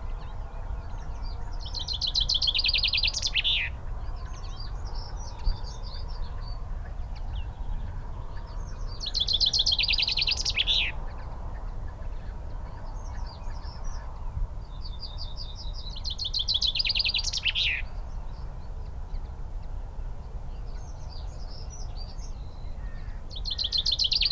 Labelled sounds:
Common Chaffinch (Fringilla coelebs)